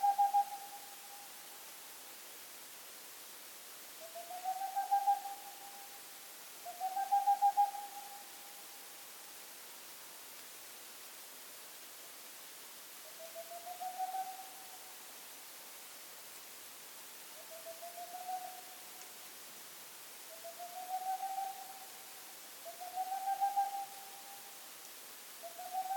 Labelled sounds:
Boreal Owl (Aegolius funereus)
- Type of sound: song